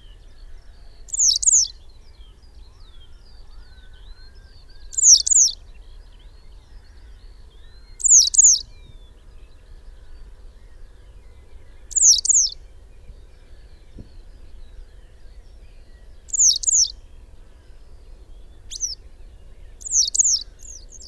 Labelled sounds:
Western Yellow Wagtail (Motacilla flava)